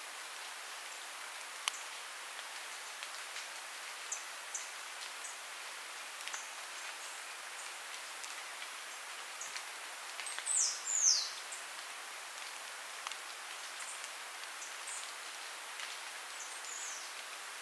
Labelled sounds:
Yellow-throated Tanager (Iridosornis analis)
- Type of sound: call